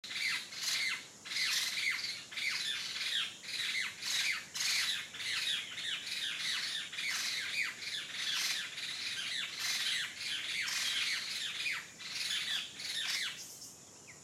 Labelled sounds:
Masked Laughingthrush (Pterorhinus perspicillatus)
- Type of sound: alarm call
- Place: Hong Kong, Yuen Long District, New Territories, China
- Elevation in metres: 0
- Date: 2018-05-27 17:00
- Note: a group of Masked Laughingthrush mobbing a 2m+ long snake